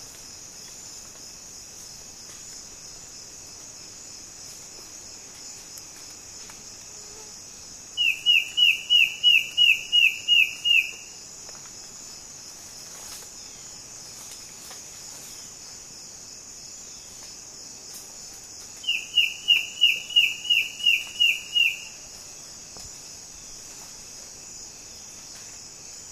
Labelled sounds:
Black-headed Antbird (Percnostola rufifrons)
- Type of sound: song